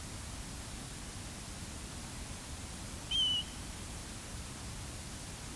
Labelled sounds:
European Golden Plover (Pluvialis apricaria)
- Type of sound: alarm call, flight call, nocturnal flight call
- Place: Filey, North Yorkshire, United Kingdom
- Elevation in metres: 50
- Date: 2021-11-15 04:16